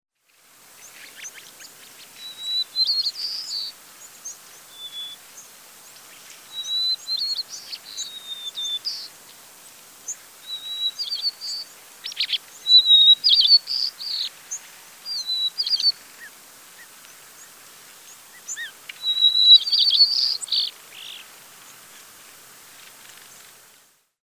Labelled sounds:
White-crowned Sparrow (Zonotrichia leucophrys)
- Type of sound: call, song
- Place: road 315, Balmorhea, Reeves County, Texas, United States
- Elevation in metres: 950
- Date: 2018-02-17 05:39
- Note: dozens